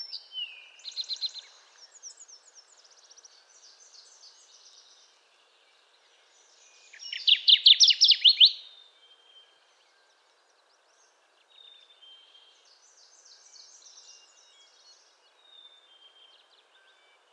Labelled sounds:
Kirtland's Warbler (Setophaga kirtlandii)
- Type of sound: song